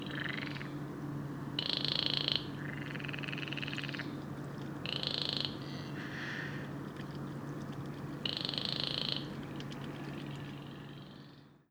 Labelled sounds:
Baillon's Crake (Zapornia pusilla)
- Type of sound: song, subsong
- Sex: male
- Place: Arrondissement du Havre (near Sandouville), Seine-Maritime, Normandie, France
- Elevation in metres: 0
- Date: 2021-06-11 23:00
- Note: Dodotronic parabolic stereo mic - Tascam DR05X male song + "hissing sound" (5sec) - song of another male at the background - Edible frog